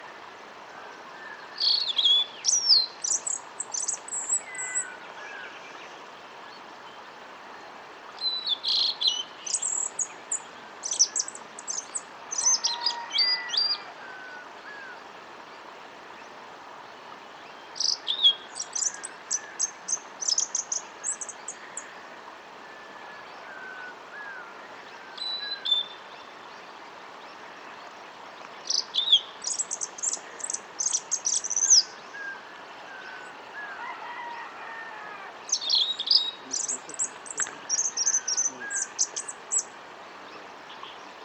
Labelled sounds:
Andean Slaty Thrush (Turdus nigriceps)
- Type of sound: song
- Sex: male
- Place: Reserva Yunguilla, Azuay, Ecuador
- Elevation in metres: 1750
- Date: 2014-01-01 07:00
- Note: In scrub and small trees in a grassy valley. Sang from a tree and seen well